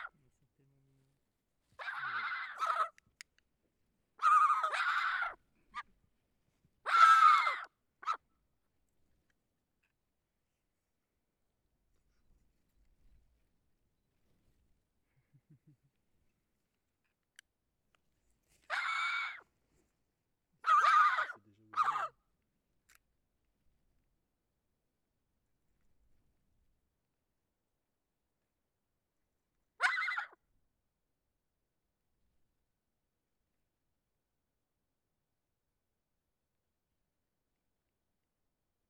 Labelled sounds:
Brown Skua (Stercorarius antarcticus)